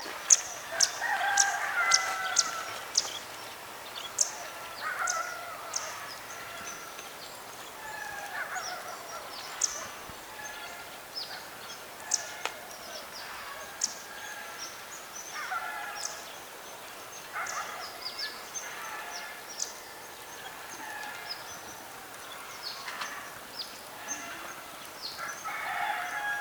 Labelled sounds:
Paddyfield Pipit (Anthus rufulus)
- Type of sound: call, flight call
- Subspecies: medius
- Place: Otan, Semau Island, Indonesia
- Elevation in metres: 10
- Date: 2012-08-12 09:00
- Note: In regenerating tropical dry forest (Village chicken rather than Red Junglefowl in recording!)